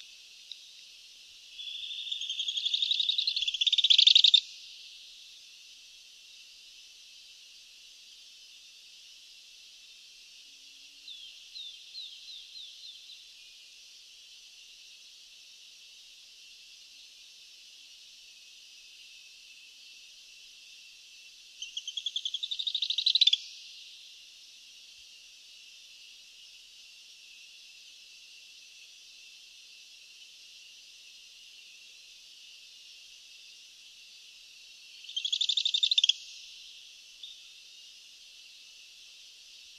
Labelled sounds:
Pale-tailed Canastero (Asthenes huancavelicae)
- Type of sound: song